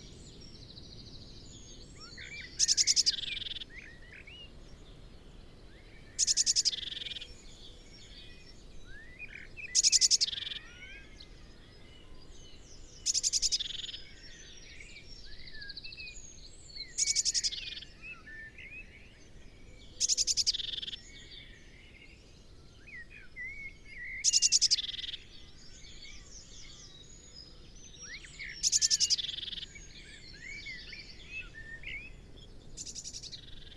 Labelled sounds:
Eurasian Blue Tit (Cyanistes caeruleus)
- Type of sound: song